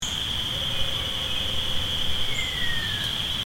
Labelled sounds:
Red-headed Barbet (Eubucco bourcierii)
- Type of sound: song
- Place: Andes, Heliconia, Antioquia, Colombia
- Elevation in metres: 1900
- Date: 2017-07-02 07:00
- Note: Same male as XC494304. Final cut